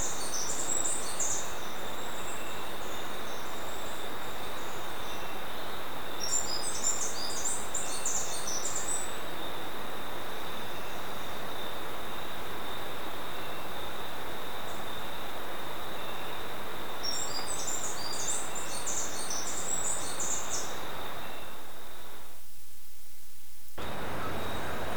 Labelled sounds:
Andean Emerald (Uranomitra franciae)
- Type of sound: song